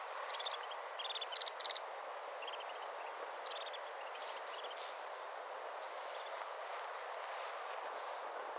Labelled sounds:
Lapland Longspur (Calcarius lapponicus)
- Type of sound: call
- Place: Sandy Hook, Monmouth Co., NJ, United States
- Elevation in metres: 0
- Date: 2021-02-05 09:00
- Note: Feeding on the Beach